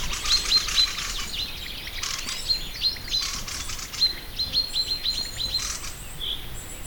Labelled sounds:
Mistle Thrush (Turdus viscivorus)
- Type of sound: alarm call
- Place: Trento, Trentino, Trentino-Alto Adige, Italy
- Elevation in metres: 1600
- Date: 2021-06-14 05:20